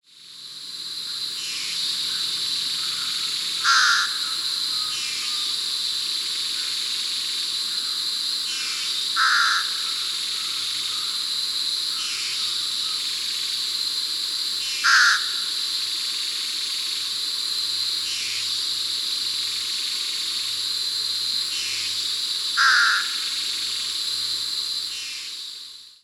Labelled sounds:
Slender-billed Crow (Corvus enca)
- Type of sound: call
- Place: Danum Valley Field Centre, Danum Valley, Sabah, Borneo, Malaysia
- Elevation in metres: 160
- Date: 2013-12-27 16:27